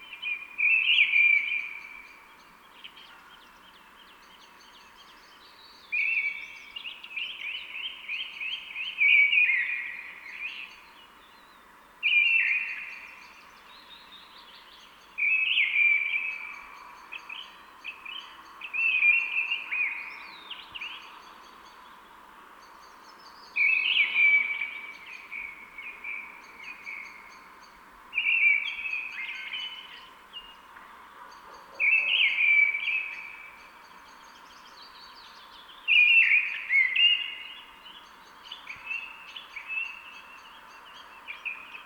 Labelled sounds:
Mistle Thrush (Turdus viscivorus)
- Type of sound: song